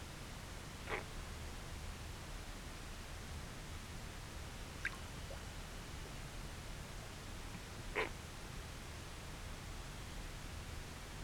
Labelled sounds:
Hoary-headed Grebe (Poliocephalus poliocephalus)
- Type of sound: call